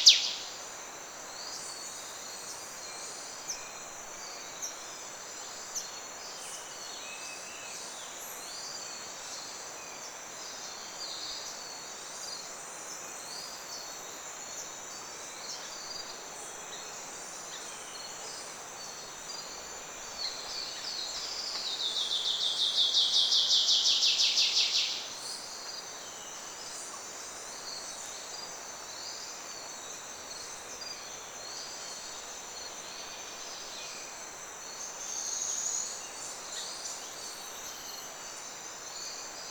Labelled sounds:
Buff-rumped Warbler (Myiothlypis fulvicauda)
- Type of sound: song